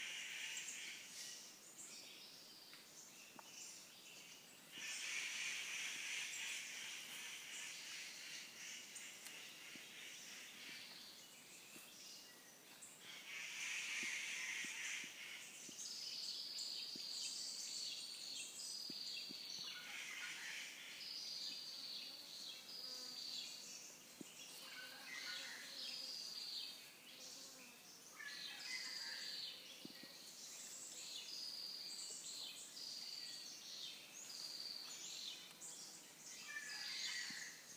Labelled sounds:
Grey Treepie (Dendrocitta formosae)
- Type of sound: call
- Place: Shangu-Matamuhuri Wildlife Sanctuary, Bandarban District, Chittagong Division, Bangladesh
- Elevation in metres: 750
- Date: 2014-02-24 07:00